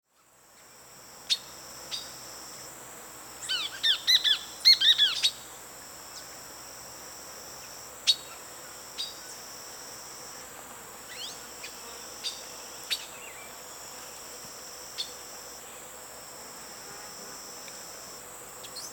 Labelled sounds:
Dusky-chested Flycatcher (Myiozetetes luteiventris)
- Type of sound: call
- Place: Roura, Cacao, bourg, French Guiana
- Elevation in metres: 50
- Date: 2010-07-08